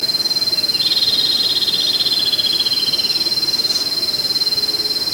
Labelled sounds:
Rufous-faced Crake (Laterallus xenopterus)
- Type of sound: alarm call
- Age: juvenile
- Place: Cristalina, Goiás, Brazil
- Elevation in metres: 1200
- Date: 2015-12-19 06:30
- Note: Área com pântanos - Após o play ela vocaliza e aparece rapidamente entre o espesso capim mendeca quando foi possível fazer um registro sofrível